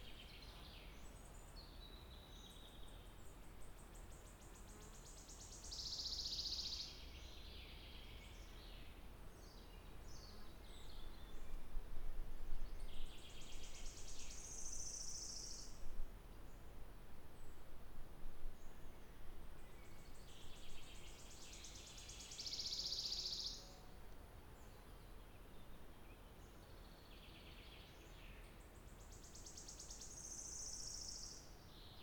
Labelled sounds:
Wood Warbler (Phylloscopus sibilatrix)
- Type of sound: song